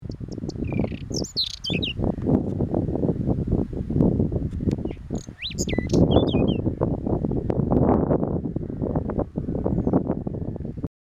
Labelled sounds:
Whinchat (Saxicola rubetra)
- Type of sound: song
- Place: Toky, Pidvolochys'kyi district, Ternopil's'ka oblast, Ukraine
- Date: 2018-05-27 12:04